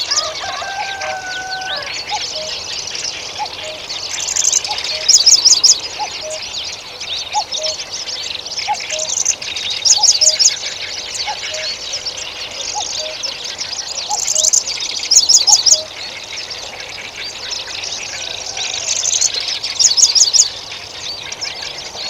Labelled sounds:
Pallas's Grasshopper Warbler (Helopsaltes certhiola)